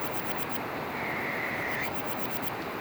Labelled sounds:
Western Barn Owl (Tyto alba)
- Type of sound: flight call, nocturnal flight call
- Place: Ouessant, Finistère, Bretagne, France
- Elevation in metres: 30
- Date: 2020-08-17 01:00